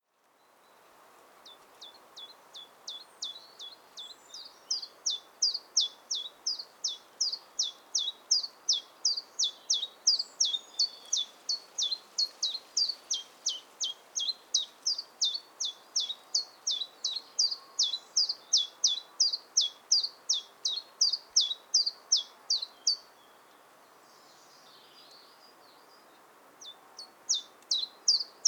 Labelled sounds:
Common Chiffchaff (Phylloscopus collybita)
- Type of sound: song
- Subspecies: collybita
- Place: Mercantour National Park (near Breil-sur-Roya), Alpes-Maritimes, Provence-Alpes-Côte d'Azur, France
- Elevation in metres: 500
- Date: 2015-04-06 15:30
- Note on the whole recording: High pass filter (1000Hz, 6dB)